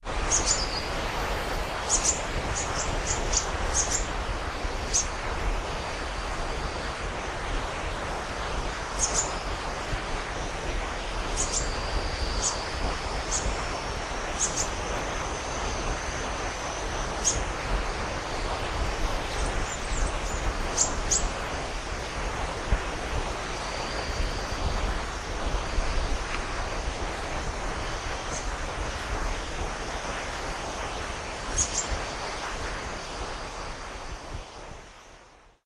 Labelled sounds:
Javan Sunbird (Aethopyga mystacalis)
- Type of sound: call
- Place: Gunung Halimun-Salak National Park, West Java, Indonesia
- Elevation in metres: 990
- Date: 2014-06-17 16:00